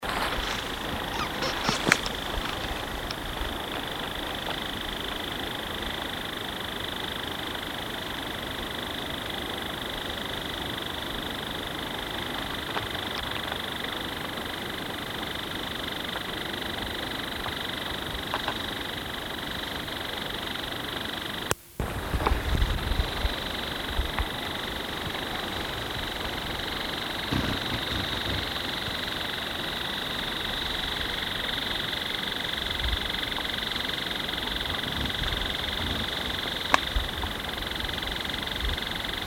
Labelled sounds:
Loja Tapaculo (Scytalopus androstictus)
- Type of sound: song
- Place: Zamora-Chinchipe: e-slope Cerro Toledo, Ecuador
- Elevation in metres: 3150
- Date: 2005-09-11 14:00
- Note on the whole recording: Endless' song of one bird and song of another (at 139 s). Humid treeline shrubbery